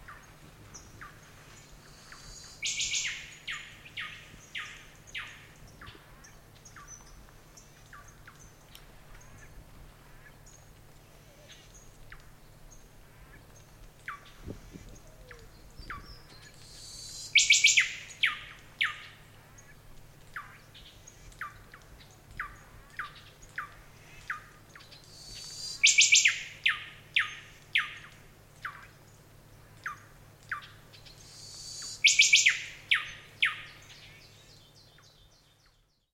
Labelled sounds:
Regent Whistler (Pachycephala schlegelii)
- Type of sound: song